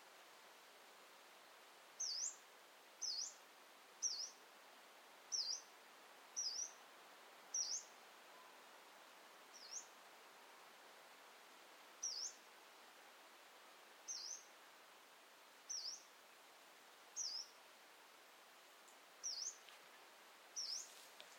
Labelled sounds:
Yellow-browed Warbler (Phylloscopus inornatus)
- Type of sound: call